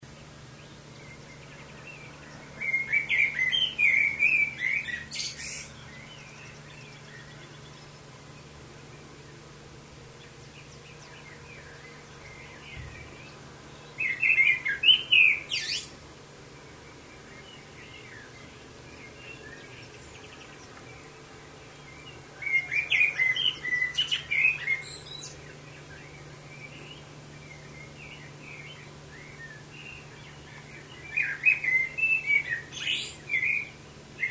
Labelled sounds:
Common Blackbird (Turdus merula)
- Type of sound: song
- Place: Palazzolo sull'Oglio, Province of Brescia, Lombardy, Italy
- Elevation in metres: 180
- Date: 2013-04-26 06:00